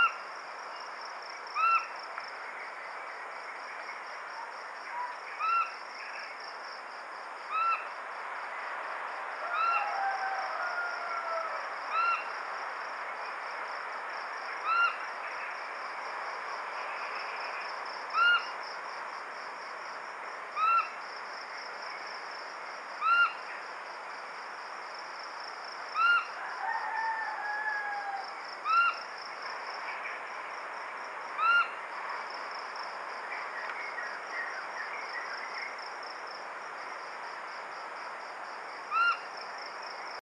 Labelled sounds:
Simeulue Scops Owl (Otus umbra)
- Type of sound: call